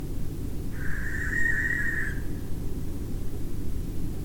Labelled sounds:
Western Barn Owl (Tyto alba)
- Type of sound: nocturnal flight call
- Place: Great Britain (near Filey), North Yorkshire, England, United Kingdom
- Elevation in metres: 40
- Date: 2021-04-13 03:00